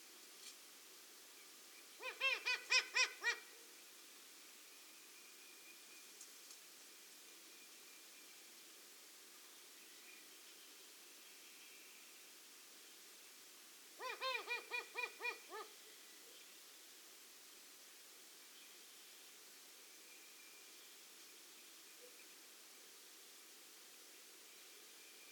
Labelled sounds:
Eurasian Eagle-Owl (Bubo bubo)
- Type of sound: call